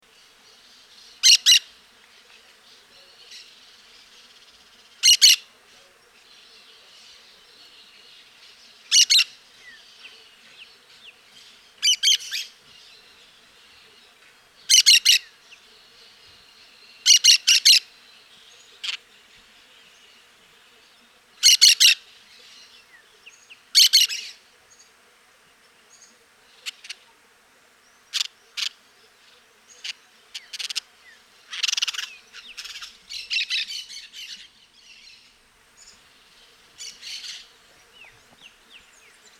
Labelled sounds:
Yellow-chevroned Parakeet (Brotogeris chiriri)
- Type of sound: call
- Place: Pousada Piuval, Transpantaneira km 12, MT, Brazil
- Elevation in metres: 120
- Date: 2012-10-11 06:30
- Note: natural vocalizations; calls from one of a small group of birds in the top of a small tree at the edge of the pousada, followed by flight calls from more of the flock as they flew out of the tree at the end of the cut